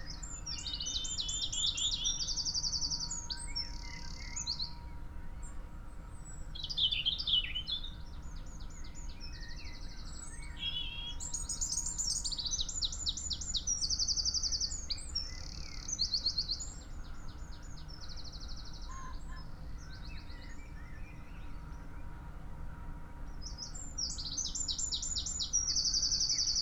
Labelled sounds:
Eurasian Wren (Troglodytes troglodytes)
- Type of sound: song